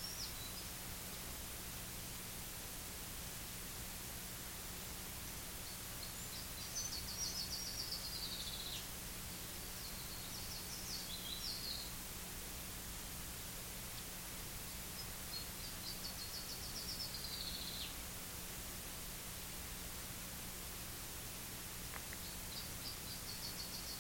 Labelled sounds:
Black-crested Warbler (Myiothlypis nigrocristata)
- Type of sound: song